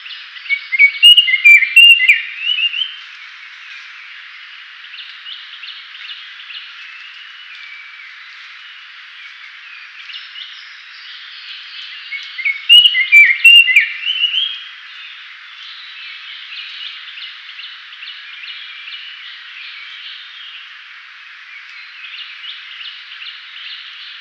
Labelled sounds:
Dapple-throat (Arcanator orostruthus)
- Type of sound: song
- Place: Vikongwa camp and general area, Ndundulu, Udzungwa Mts, Tanzania
- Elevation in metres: 1385
- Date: 2018-11-03 06:07